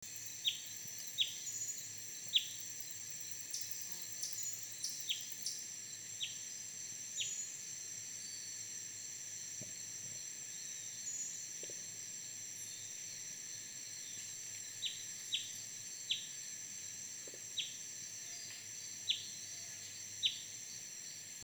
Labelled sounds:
Guianan Tyrannulet (Zimmerius acer)
- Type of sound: call
- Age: adult
- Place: Dom Eliseu, Pará, Brazil
- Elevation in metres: 260
- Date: 2019-01-19 05:30
- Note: FCF 2617